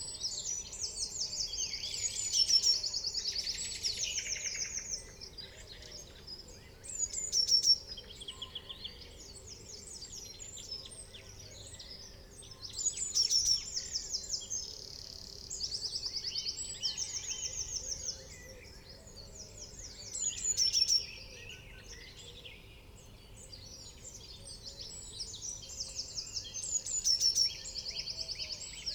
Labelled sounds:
Eurasian Blue Tit (Cyanistes caeruleus)
- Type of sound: song
- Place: Ryedale District (near Helperthorpe), North Yorkshire, England, United Kingdom
- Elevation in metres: 80
- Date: 2016-04-08 05:45
- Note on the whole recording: Blue tit song ... not filtered ... open lavaliers clipped to bush ... background noise